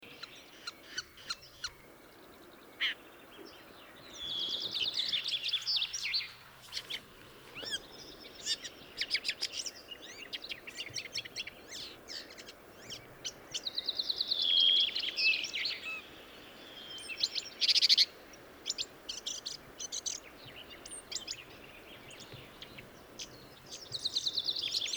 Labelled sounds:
Red-backed Shrike (Lanius collurio)
- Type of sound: mimicry/imitation, song
- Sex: male
- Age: adult
- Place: Helgøya, Ringsaker, Hedmark, Norway
- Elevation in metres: 280
- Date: 2021-05-27 10:58